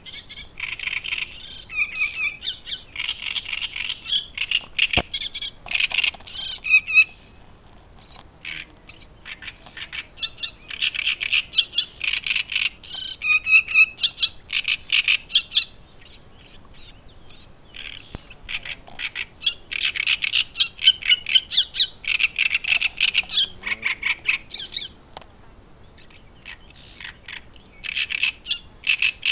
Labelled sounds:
Great Reed Warbler (Acrocephalus arundinaceus)
- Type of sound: song